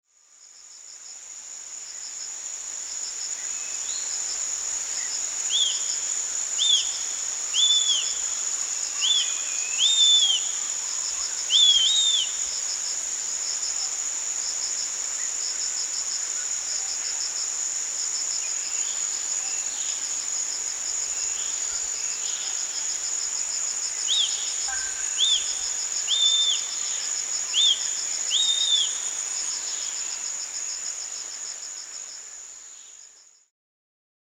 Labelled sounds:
Wallace's Hawk-Eagle (Nisaetus nanus)
- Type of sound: song
- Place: Danum Valley, Sabah, Borneo, Malaysia
- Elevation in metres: 240